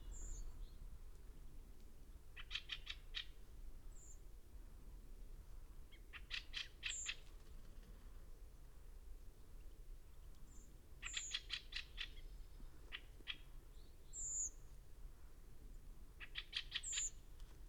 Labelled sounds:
Fieldfare (Turdus pilaris)
- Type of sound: call
- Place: Ryedale District (near Helperthorpe), North Yorkshire, England, United Kingdom
- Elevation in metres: 80
- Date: 2017-02-05 07:47